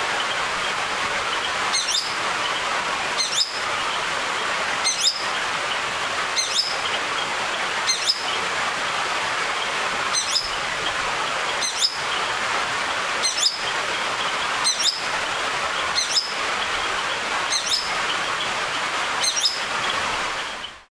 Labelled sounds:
Golden-crowned Flycatcher (Myiodynastes chrysocephalus)
- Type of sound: call